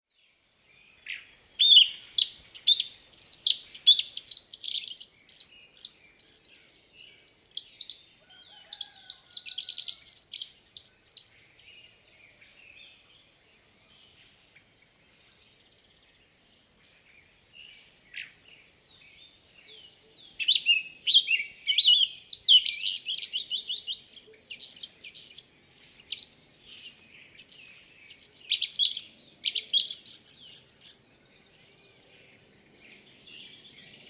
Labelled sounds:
Yellow-legged Thrush (Turdus flavipes)
- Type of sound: song
- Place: São José dos Pinhais, São José dos Pinhais, Paraná, Brazil
- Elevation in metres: 950
- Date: 2014-12-11 07:00